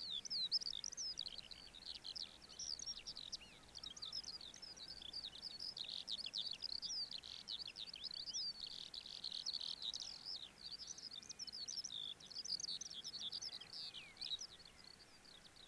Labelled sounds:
Eurasian Skylark (Alauda arvensis)